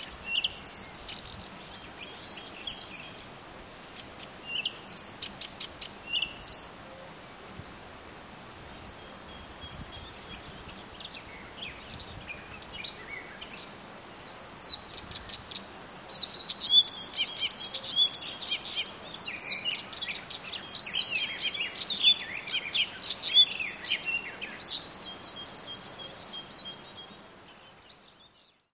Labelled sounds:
Blyth's Reed Warbler (Acrocephalus dumetorum)
- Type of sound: song